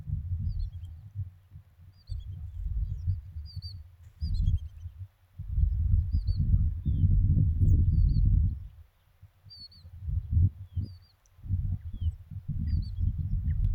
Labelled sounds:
Ground Tit (Pseudopodoces humilis)
- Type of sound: call
- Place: Yu Shu Zang Zu Zi Zhi Zhou, Qing Hai Sheng, China
- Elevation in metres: 4300
- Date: 2023-06-23 11:26